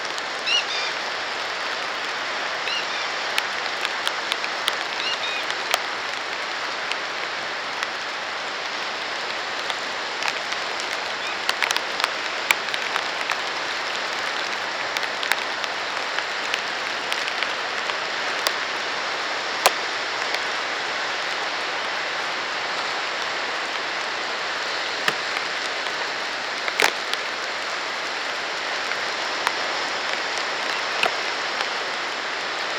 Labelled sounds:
Bar-tailed Godwit (Limosa lapponica)
- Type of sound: nocturnal flight call